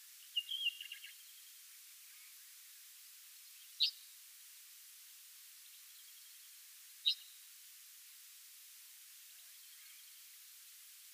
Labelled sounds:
Eastern Meadowlark (Sturnella magna)
- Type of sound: call